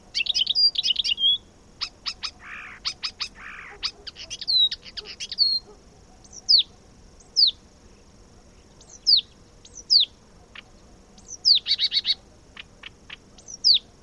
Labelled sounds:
Blyth's Reed Warbler (Acrocephalus dumetorum)
- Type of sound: song